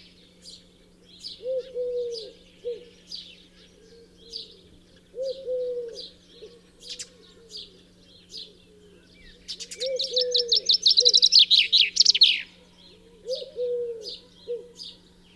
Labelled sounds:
Common Chaffinch (Fringilla coelebs)
- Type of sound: song